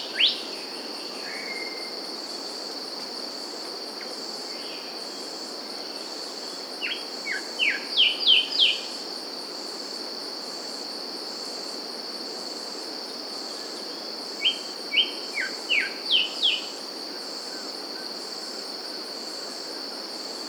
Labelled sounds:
Vogelkop Whistler (Pachycephala meyeri)
- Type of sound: song